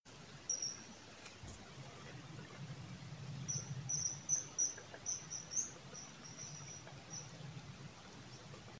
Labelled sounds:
Common Kingfisher (Alcedo atthis)
- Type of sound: call, flight call
- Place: Jaruge, Općina Sikirevci, Brodsko-posavska županija, Croatia
- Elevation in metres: 80
- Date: 2021-09-07 17:30